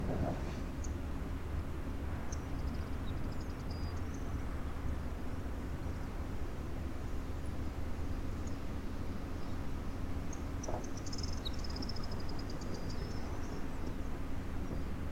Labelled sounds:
Sooty Swift (Cypseloides fumigatus)
- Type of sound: song
- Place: Botucatu, São Paulo, Brazil
- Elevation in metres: 850
- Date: 2019-03-06 09:00
- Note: 4 individuals